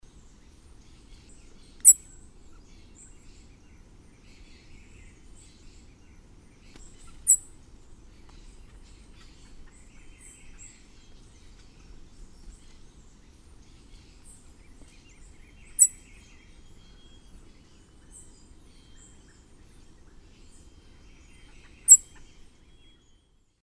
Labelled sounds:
Thick-billed Saltator (Saltator maxillosus)
- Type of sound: call
- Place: Serra dos Orgaos National Park. Teresopolis, Brazil
- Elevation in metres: 1600
- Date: 2002-09-12 11:17
- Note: Pedra do Sino trail. Montane forest. Bird feeding in small Melastomatacea